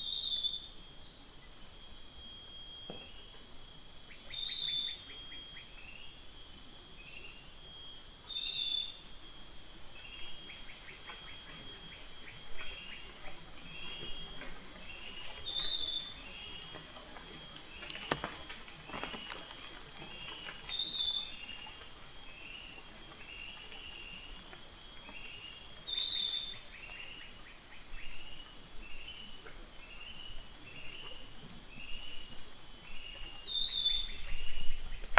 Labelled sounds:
Bornean Black-capped Babbler (Pellorneum capistratoides)
- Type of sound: call